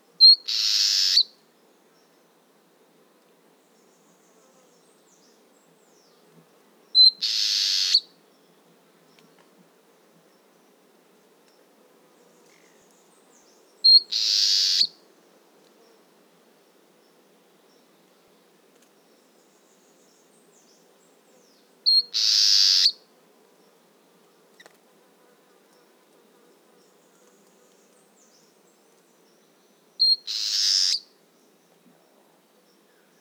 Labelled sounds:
Ochre-rumped Antbird (Drymophila ochropyga)
- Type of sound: song